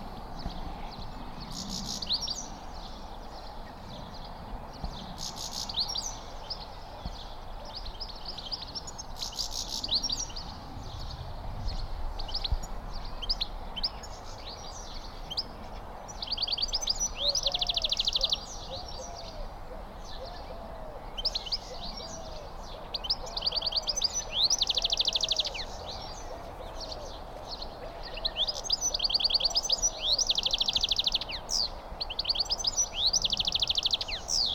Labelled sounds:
European Goldfinch (Carduelis carduelis)
- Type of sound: song